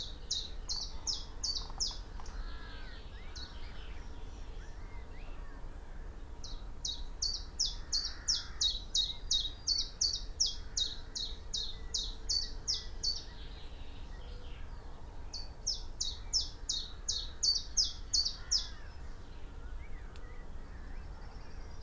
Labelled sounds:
Carrion Crow (Corvus corone)